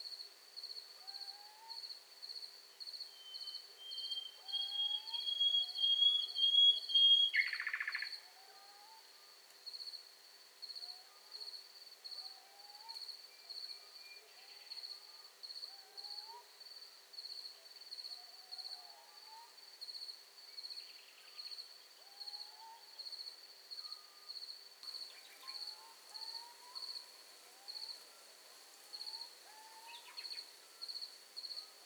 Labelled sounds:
Common Nightingale (Luscinia megarhynchos)